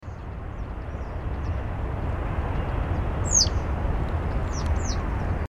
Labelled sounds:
Citrine Wagtail (Motacilla citreola)
- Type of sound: call
- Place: Delhi, India
- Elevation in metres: 216
- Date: 2011-12-22 08:30
- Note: Called just as it took off